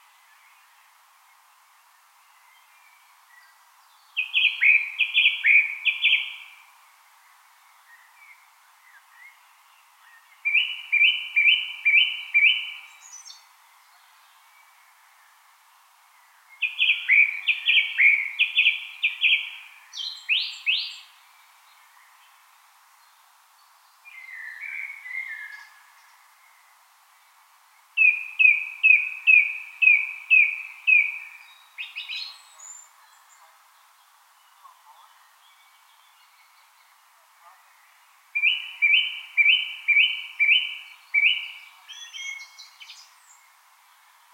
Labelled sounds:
Song Thrush (Turdus philomelos)
- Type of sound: song